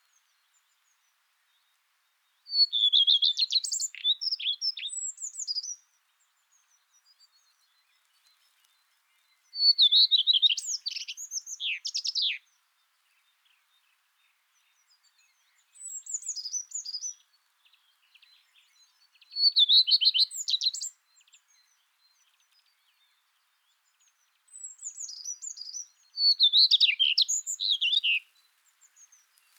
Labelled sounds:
Common Redstart (Phoenicurus phoenicurus)
- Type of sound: song